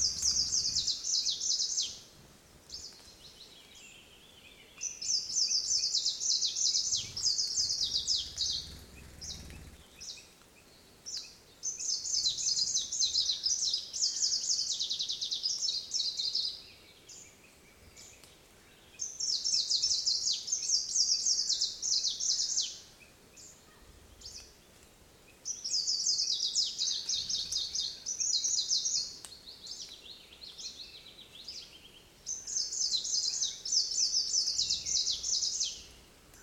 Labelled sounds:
Greenish Warbler (Phylloscopus trochiloides)
- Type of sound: song